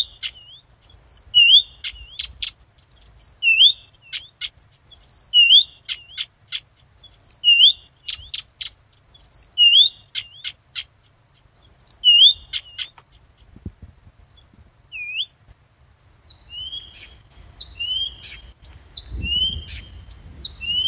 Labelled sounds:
Blyth's Reed Warbler (Acrocephalus dumetorum)